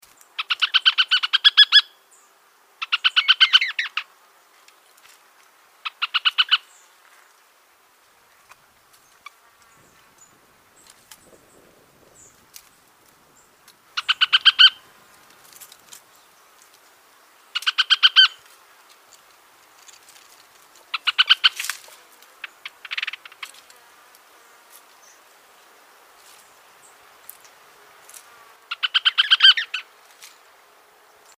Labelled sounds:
Black-throated Spinetail (Synallaxis castanea)
- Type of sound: song
- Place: Colonia Tovar, Aragua, Venezuela
- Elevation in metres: 2100
- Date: 2009-02-28